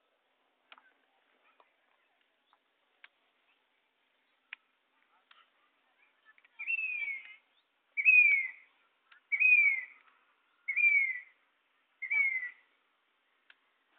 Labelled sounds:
Grey-bellied Cuckoo (Cacomantis passerinus)
- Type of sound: call